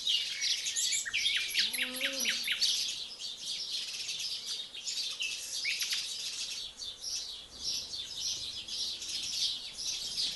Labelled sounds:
House Sparrow (Passer domesticus)